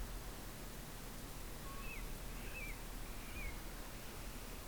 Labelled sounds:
Water Rail (Rallus aquaticus)
- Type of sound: nocturnal flight call
- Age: adult
- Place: Episkopi, Paphos, Cyprus
- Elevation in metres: 160
- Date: 2024-03-21 22:15
- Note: Just three calls of what sounds like a wading bird to me passing quickly overhead, it isn't a call I am familiar with as far as I am aware therefore any suggestions will be be gratefully received!